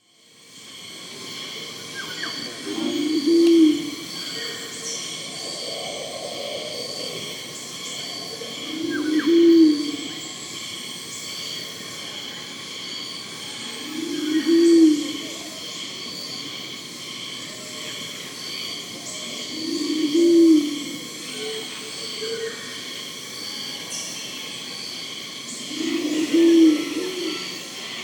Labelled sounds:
Green Imperial Pigeon (Ducula aenea)
- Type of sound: call
- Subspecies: paulina
- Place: Sulawesi: Tangkoko lowlands, Indonesia
- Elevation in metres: 30
- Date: 2018-05-03 09:30